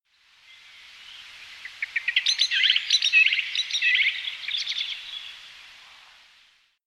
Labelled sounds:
Common Blackbird (Turdus merula)
- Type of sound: alarm call
- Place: Ruotila, Kouvola, Kymenlaakso, Finland
- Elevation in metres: 40
- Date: 2020-05-12 22:09